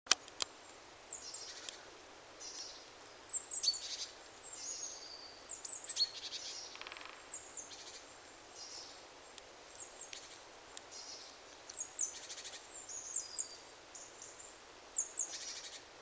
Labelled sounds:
Eurasian Blue Tit (Cyanistes caeruleus)
- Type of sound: call
- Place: La Teste-de-Buch, Gironde, Aquitaine, France
- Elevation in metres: 50